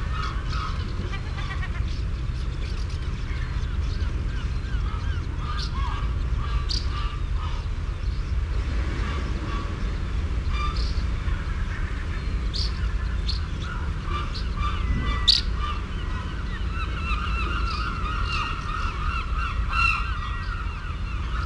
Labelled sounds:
Common House Martin (Delichon urbicum)